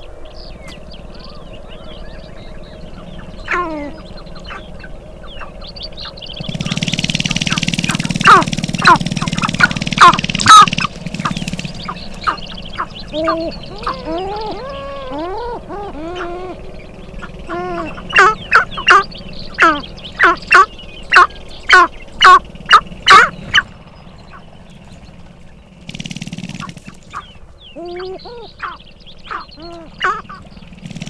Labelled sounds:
Sharp-tailed Grouse (Tympanuchus phasianellus)